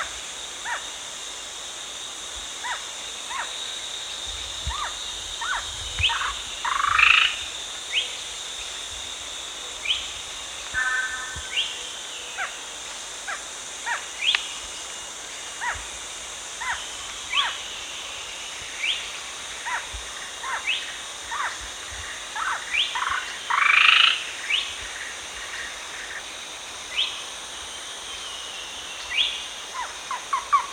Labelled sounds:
Orange-breasted Trogon (Harpactes oreskios)
- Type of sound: call, song
- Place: Danum Valley, Sabah, Borneo, Malaysia
- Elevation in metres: 240